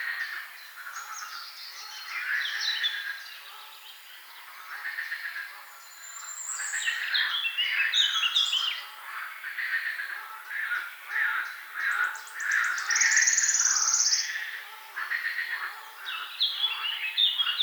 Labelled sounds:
Wood Warbler (Phylloscopus sibilatrix)
- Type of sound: song